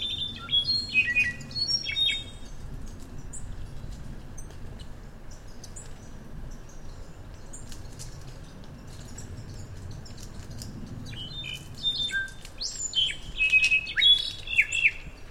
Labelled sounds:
Slate-colored Solitaire (Myadestes unicolor)
- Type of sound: call